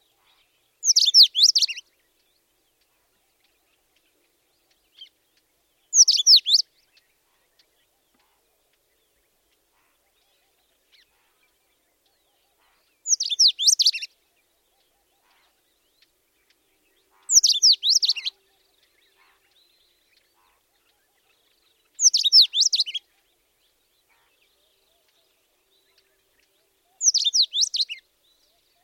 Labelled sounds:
Indian Robin (Copsychus fulicatus)
- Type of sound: song
- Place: Corbett NP, Uttaranchal, India
- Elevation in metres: 600
- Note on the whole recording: Posted by Bob Planqué, on behalf of Jean. ID of Indian Robin confirmed by Hannu Jännes and Peter Boesman